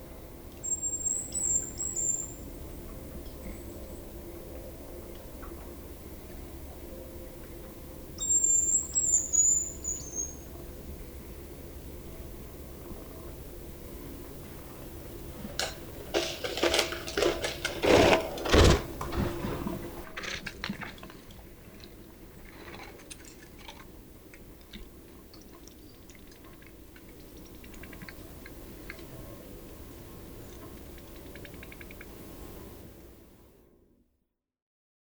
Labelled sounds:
Hazel Grouse (Tetrastes bonasia)
- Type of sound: call